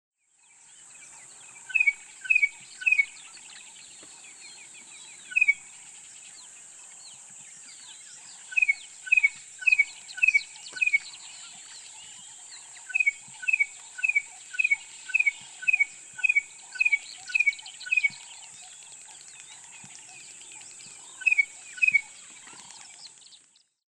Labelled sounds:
Barred Wren-Warbler (Calamonastes fasciolatus)
- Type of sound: song
- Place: Etosha National Park, east side, Namibia
- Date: 2016-11-16 8:00